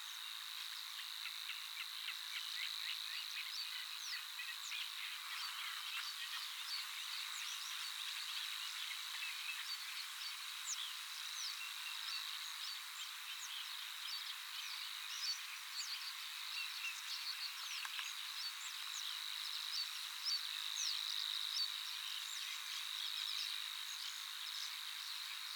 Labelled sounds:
Savi's Warbler (Locustella luscinioides)
- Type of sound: song